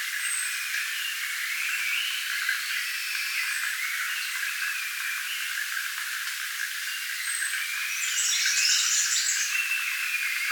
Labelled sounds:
Tanzanian Illadopsis (Illadopsis distans)
- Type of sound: song